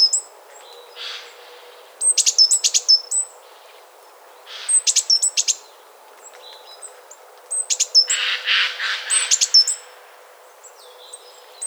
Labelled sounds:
Great Tit (Parus major)
- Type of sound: call